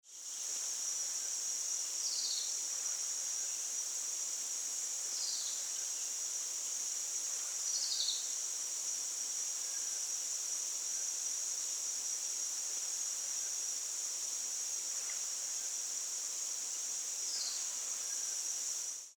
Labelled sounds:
Blue-throated Brown Sunbird (Cyanomitra cyanolaema)
- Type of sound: song
- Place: Sempaya, Semuliki National Park, Bundibugyo, Western Region, Uganda
- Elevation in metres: 700
- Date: 2015-03-08 09:15
- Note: Singing from the canopy. Habitat: secondary evergreen forest